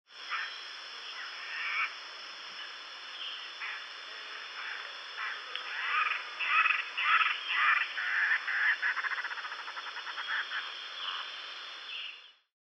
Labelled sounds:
Broad-billed Roller (Eurystomus glaucurus)
- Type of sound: call
- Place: North of Chiengi, Luapula province, Zambia
- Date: 2016-09-19 09:30